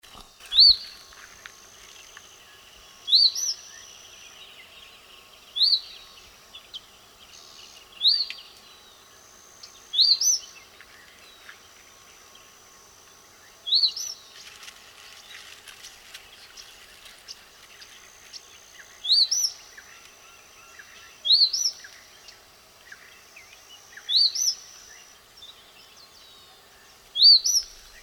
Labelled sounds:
Indian Robin (Copsychus fulicatus)
- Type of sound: call, song
- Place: Pale-Velsao, Goa, India
- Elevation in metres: 10
- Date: 2015-12-22 07:10